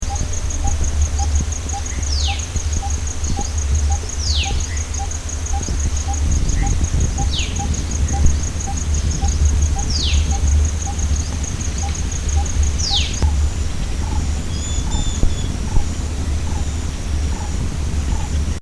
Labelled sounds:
Coppersmith Barbet (Psilopogon haemacephalus)
- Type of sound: call, song
- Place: Kanha, Balaghat, Madhya Pradesh, India
- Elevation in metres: 600
- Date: 2007-03-04 15:00